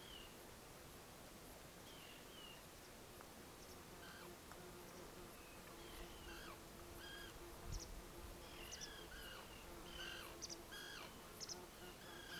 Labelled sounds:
Common Tern (Sterna hirundo)